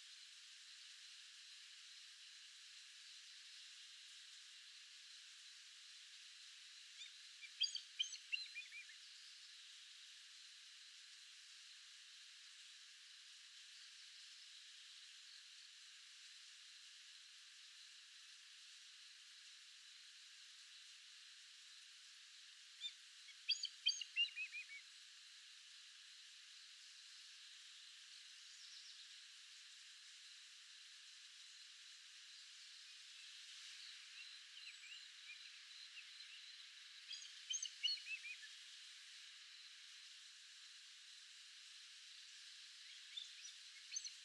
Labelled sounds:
Common Black Hawk (Buteogallus anthracinus)
- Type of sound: call